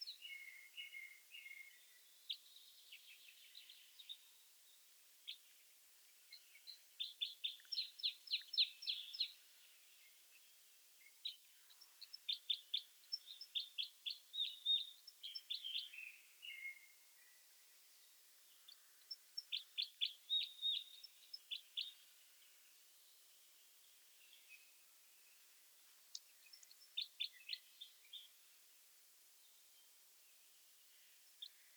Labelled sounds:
Red Crossbill (Loxia curvirostra)
- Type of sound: song